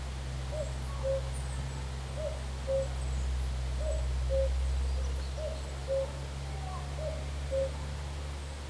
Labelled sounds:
Common Cuckoo (Cuculus canorus)
- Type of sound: song
- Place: Gothenburg, Gothenburg Municipality, Västra Götalands län, Sweden
- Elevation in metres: 50
- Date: 2022-05-14 13:00
- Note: Habitat: public park with somewhat rocky terrain